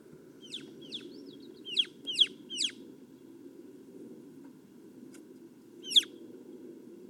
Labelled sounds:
Alpine Chough (Pyrrhocorax graculus)
- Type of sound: call
- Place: Arrondissement de Briançon (near Le Monêtier-les-Bains), Hautes-Alpes, Provence-Alpes-Côte d'Azur, France
- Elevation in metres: 2600
- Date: 2022-05-27 10:30